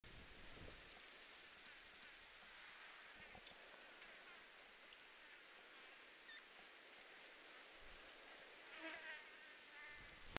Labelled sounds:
Grey Grasswren (Amytornis barbatus)
- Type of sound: call
- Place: Godyr Lagoon area, nr Clifton Hills Station, South Australia, Australia
- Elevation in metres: 20
- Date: 2015-10-27 11:43